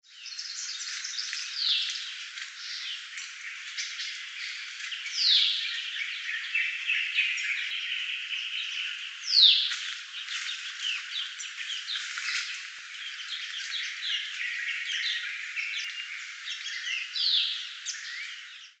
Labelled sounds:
Purple-throated Cuckooshrike (Campephaga quiscalina)
- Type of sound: call
- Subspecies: martini
- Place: Katimok Forest, Tugen Hills, Kenya
- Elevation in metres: 2300
- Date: 2014-11-08 11:00
- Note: Some shortening of intervals